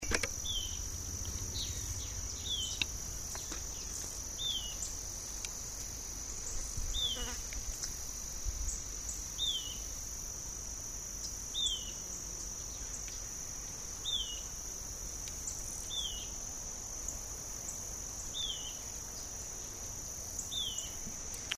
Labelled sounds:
Greenish Elaenia (Myiopagis viridicata)
- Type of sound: call
- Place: Pinhão - PR, Brazil
- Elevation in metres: 759
- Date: 2011-04-07 07:00